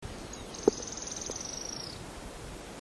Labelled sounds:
White-browed Tit-Spinetail (Leptasthenura xenothorax)
- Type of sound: trill
- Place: Manthanay, near Yanahuara, Cuzco, Peru
- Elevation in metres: 4000
- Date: 2006-04-14 11:00